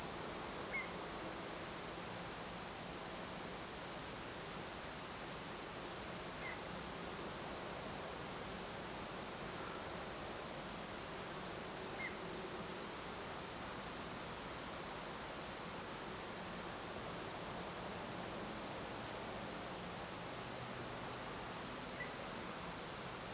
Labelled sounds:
Common Gull (Larus canus)
- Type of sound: nocturnal flight call
- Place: Amersfoort, Amersfoort, Utrecht, Netherlands
- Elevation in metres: 30
- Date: 2020-03-16 00:42
- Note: any suggestion? grey heron? calls at 5 sec interval heard on night recording in garden. Editing: noise reduction, highpass, amplified